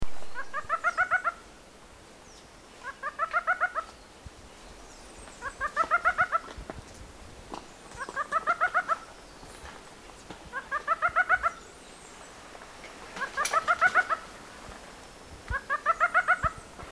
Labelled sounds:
Utcubamba Tapaculo (Scytalopus intermedius)
- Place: Above Leymebamba, Peru
- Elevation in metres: 2560